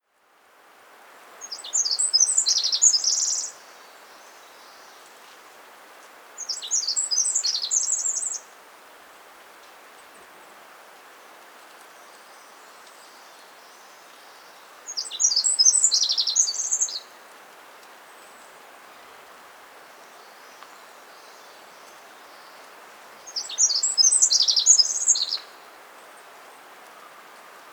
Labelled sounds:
Pacific Wren (Troglodytes pacificus)
- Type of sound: song
- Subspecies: pacificus
- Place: Salt Creek Recreation Area, Port Angeles, Clallam County, Washington, United States
- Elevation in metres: 10
- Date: 2022-09-18 07:43